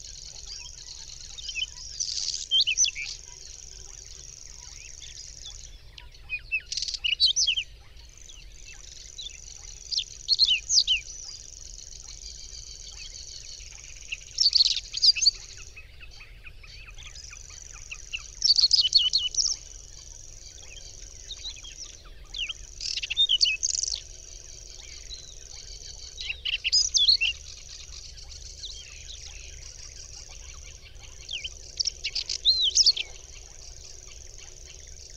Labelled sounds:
Whinchat (Saxicola rubetra)
- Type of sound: song